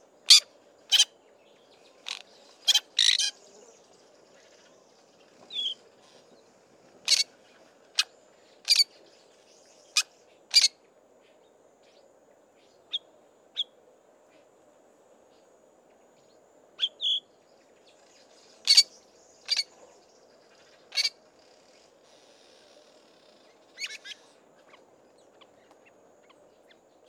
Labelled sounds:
Fork-tailed Drongo (Dicrurus adsimilis)
- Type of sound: song